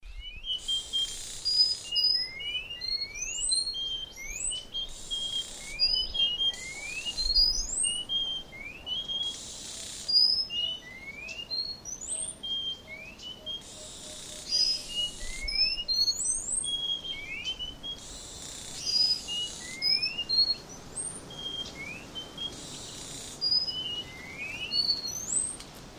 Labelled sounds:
Dark-backed Weaver (Ploceus bicolor)
- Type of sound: call
- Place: Bathurst, Eastern Cape, South Africa
- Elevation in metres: 20
- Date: 2014-08-05 10:00